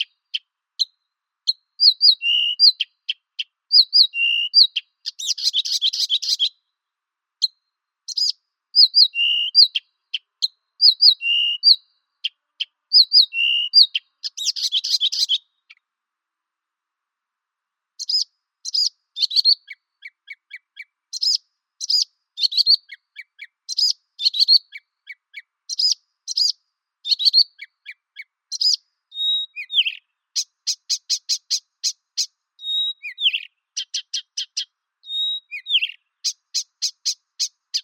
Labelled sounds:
Blyth's Reed Warbler (Acrocephalus dumetorum)
- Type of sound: song